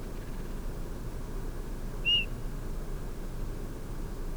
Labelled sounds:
Swainson's Thrush (Catharus ustulatus)
- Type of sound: nocturnal flight call
- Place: Township Of Cavan Monaghan (near Millbrook), Peterborough County, Ontario, Canada
- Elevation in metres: 260
- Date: 2022-10-23 02:30
- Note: Millbrook NFC Station